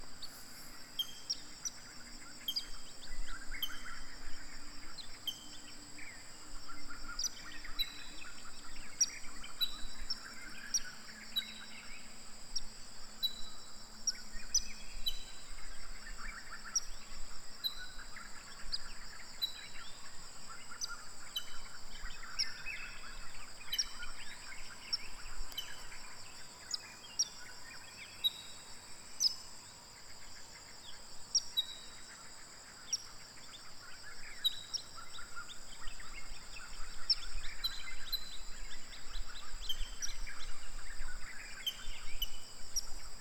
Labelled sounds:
Little Grebe (Tachybaptus ruficollis)
- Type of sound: call
- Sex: male
- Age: adult, juvenile
- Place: Sembe ETIC office, Congo (Brazzaville)
- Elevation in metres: 480
- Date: 2023-12-14 07:00
- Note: No modifation, only volume increase. Piece of flooded forest, caused by road construction several years ago. One adult with two young, the loud calls are the adult, the soft calls are the 2 young. Bird are swimming long the edge of the water looking for food. Early morning, clear sky